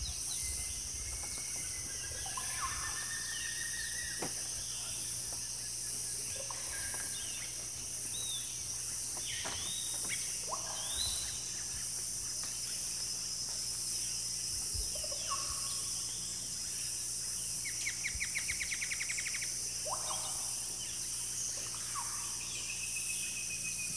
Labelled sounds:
Dugand's Antwren (Herpsilochmus dugandi)
- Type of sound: song